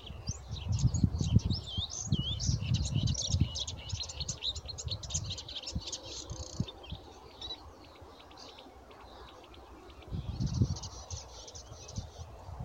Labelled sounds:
Marsh Warbler (Acrocephalus palustris)
- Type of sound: song